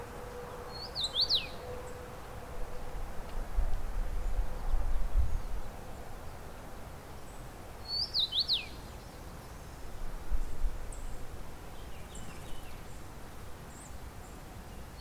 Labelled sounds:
Common Rosefinch (Carpodacus erythrinus)
- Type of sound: call, song
- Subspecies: erythrinus
- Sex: female, male
- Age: adult
- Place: Kőszeg, Kőszegi, Vas County, Hungary
- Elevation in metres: 260
- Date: 2021-07-13 09:18
- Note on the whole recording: The recording was not modified. A male was singing in a tall tree in a streamside wood strip. In the second half of the recording, another male joined in and they sat and sang about half a metre from each other. At around 90 sec, several "dju" calls can be heard, which also belong to Common Rosefinch, probably the alarm call of a female